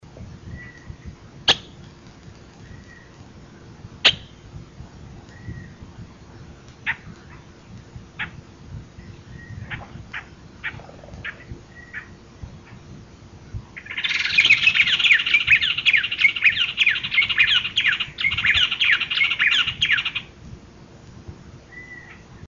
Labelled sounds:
White-rumped Tanager (Cypsnagra hirundinacea)
- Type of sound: call, song of a pair
- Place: Uruçuí, Piauí state, Brazil
- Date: 2005-01-22 08:30
- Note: Cerrado vegetation